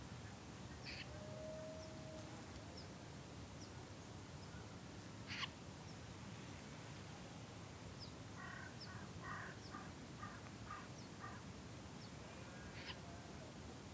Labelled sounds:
Common Snipe (Gallinago gallinago)
- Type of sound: flight call
- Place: Kalmthout, Antwerpen, Vlaanderen, Belgium
- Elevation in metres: 20
- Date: 2020-05-03 00:00